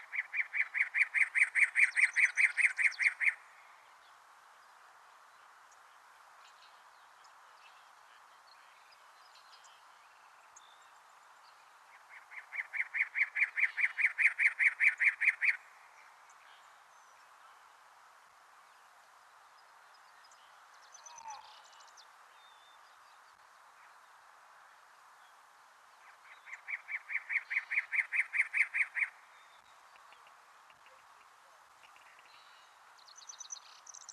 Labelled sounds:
Cactus Wren (Campylorhynchus brunneicapillus)
- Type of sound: song